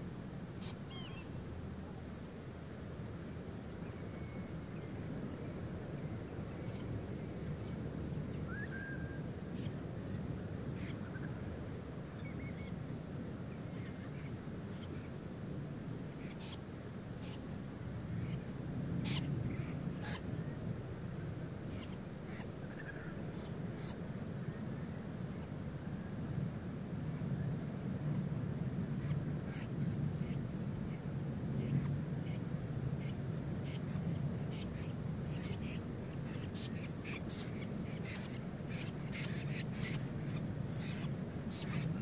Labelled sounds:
Redwing (Turdus iliacus)
- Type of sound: nocturnal flight call